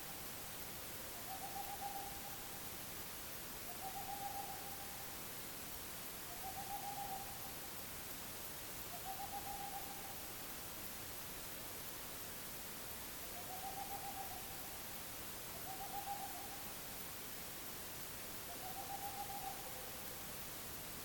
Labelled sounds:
Boreal Owl (Aegolius funereus)